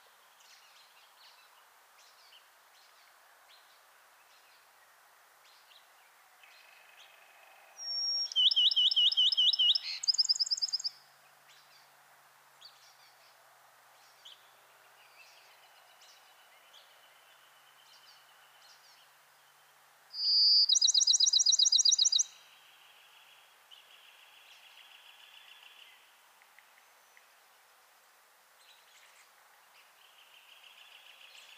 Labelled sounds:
Bachman's Sparrow (Peucaea aestivalis)
- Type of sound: song